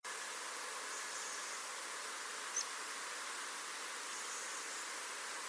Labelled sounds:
Meadow Pipit (Anthus pratensis)
- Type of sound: nocturnal flight call
- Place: Great Britain (near Stirling), Stirling, Scotland, United Kingdom
- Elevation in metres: 10
- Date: 2020-10-03 06:30
- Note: high pass filter 2khz